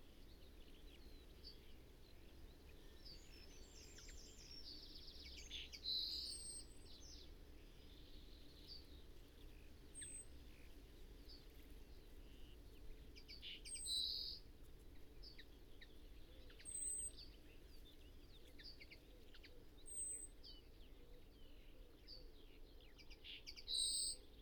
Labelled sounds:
Song Thrush (Turdus philomelos)
- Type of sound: song